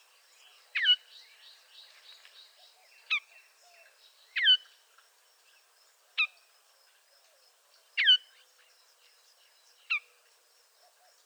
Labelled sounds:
Bullock's Oriole (Icterus bullockii)
- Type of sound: call